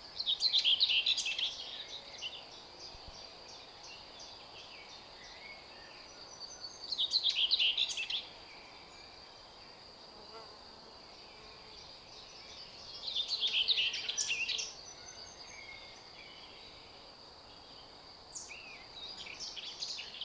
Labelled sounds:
Common Whitethroat (Curruca communis)